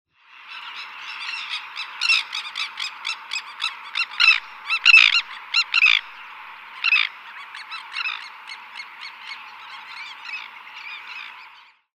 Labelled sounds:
Elegant Tern (Thalasseus elegans)
- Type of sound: flight call
- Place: Bolsa Chica Ecological Preserve, Huntington Beach, Orange County, California, United States
- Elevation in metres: 0
- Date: 2015-04-07 06:42
- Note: dozen terns near colony heading to ocean